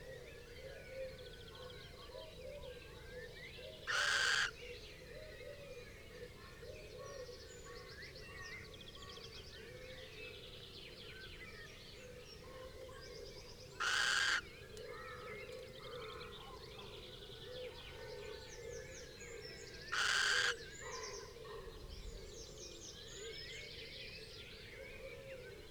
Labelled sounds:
Little Owl (Athene noctua)
- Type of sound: call